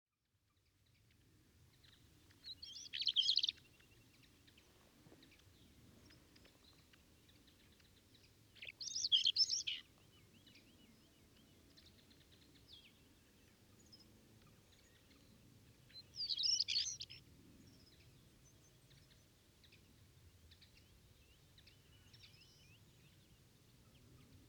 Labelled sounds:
African Stonechat (Saxicola torquatus)
- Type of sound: song
- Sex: male
- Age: adult
- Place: Tierras de Cantalejo y Santa María la Real de Nieva (near Martín Muñoz de las Posadas), Segovia, Castile and León, Spain
- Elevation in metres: 850
- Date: 2022-04-05 11:00
- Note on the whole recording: Bird perched on a top of a Pinus pinea tree, near of a lagoon. In the end the bird flies